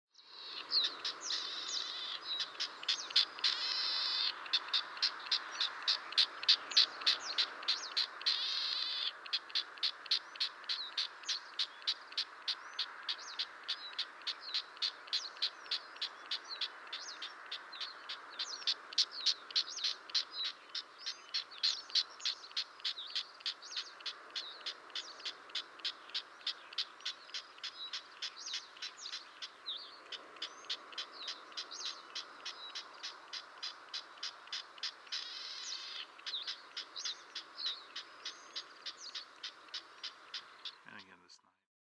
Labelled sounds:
Latham's Snipe (Gallinago hardwickii)
- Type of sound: song
- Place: Kiritappu area, Hokkaido, Japan
- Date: 2015-06-02 15:00
- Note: song from ground